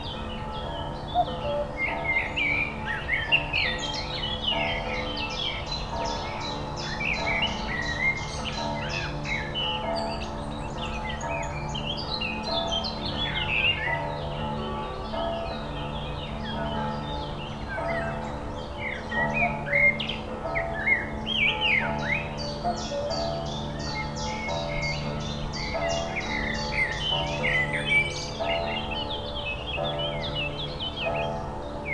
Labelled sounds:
Common Cuckoo (Cuculus canorus)
- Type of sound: song